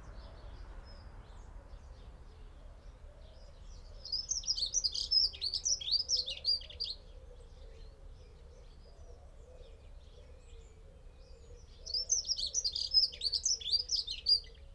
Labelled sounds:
Dunnock (Prunella modularis)
- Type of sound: song